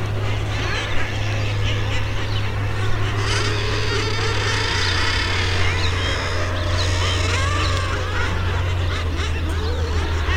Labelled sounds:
Common Murre (Uria aalge)
- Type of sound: call